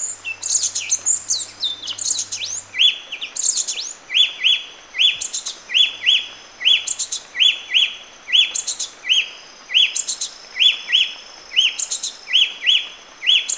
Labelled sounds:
Ochre-breasted Tanager (Chlorothraupis stolzmanni)